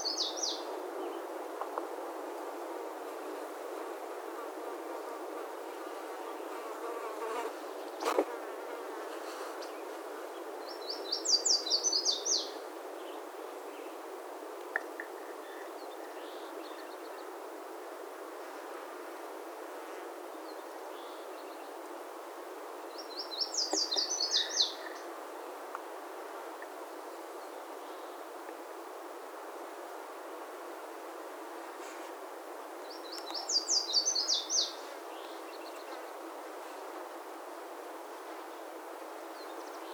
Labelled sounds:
Red-faced Warbler (Cardellina rubrifrons)
- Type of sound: song